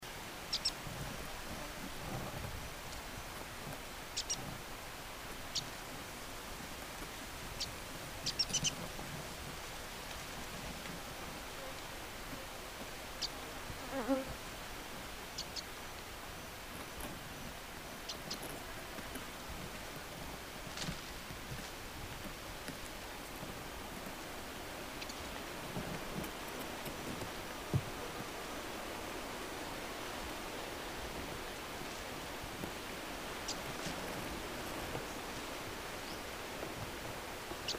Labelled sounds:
Grey-breasted Prinia (Prinia hodgsonii)
- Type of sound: call
- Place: Andong Bor Community Forest, Oddar Meanchey Province, Cambodia
- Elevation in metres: 60
- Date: 2010-11-06 07:00
- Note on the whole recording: small group in long grass